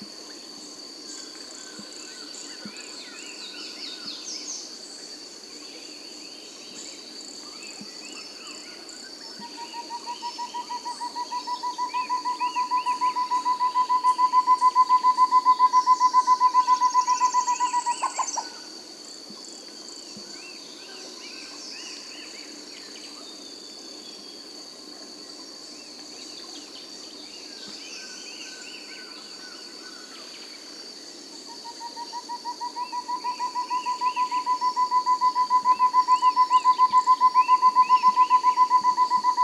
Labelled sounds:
Short-tailed Antthrush (Chamaeza campanisona)
- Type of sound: song